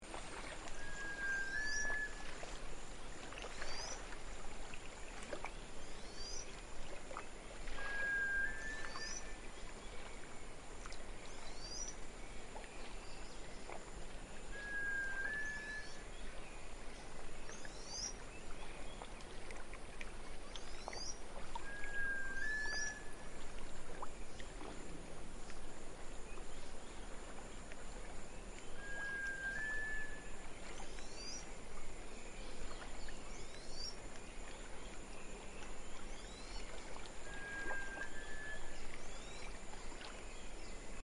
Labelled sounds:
Sunbittern (Eurypyga helias)
- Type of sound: song
- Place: Cristalino Jungle Lodge, MT, Brazil
- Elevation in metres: 260
- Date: 2011-09-12 15:34
- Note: Along rocks on the Rio Cristalino riverbank